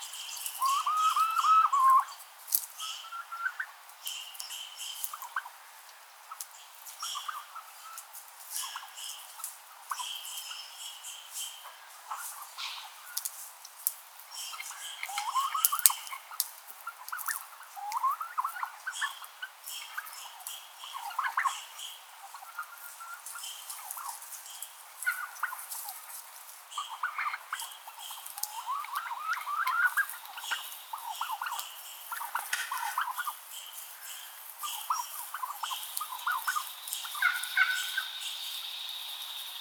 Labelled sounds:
Wild Turkey (Meleagris gallopavo)
- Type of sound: call
- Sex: female, male
- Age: adult
- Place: Troy, Lincoln County, Montana, United States
- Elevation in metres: 650
- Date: 2020-08-28 19:40
- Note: Flock of foraging birds in understory of mixed evergreen forest